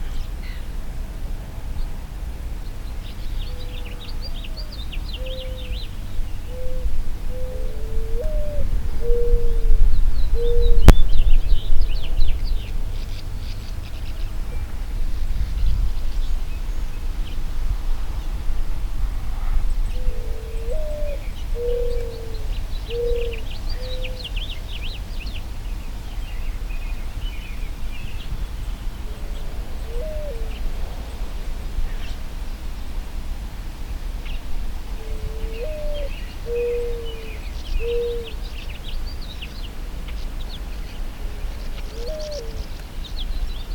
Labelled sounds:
Mourning Dove (Zenaida macroura)
- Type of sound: song